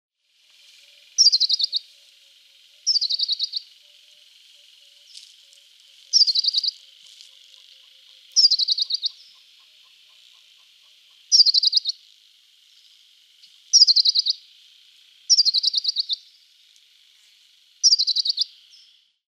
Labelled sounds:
Shining Sunbird (Cinnyris habessinicus)
- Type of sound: song
- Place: Sof Omar, Ethiopia
- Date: 2015-12-11 11:00
- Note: Female. ID certainty 90%